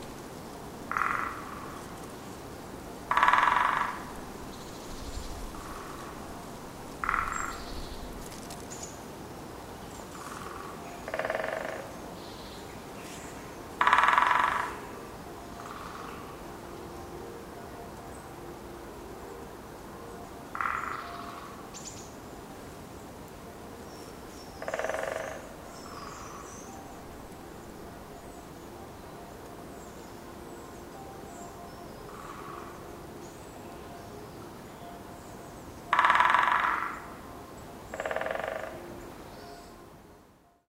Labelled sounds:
Great Spotted Woodpecker (Dendrocopos major)
- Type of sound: drumming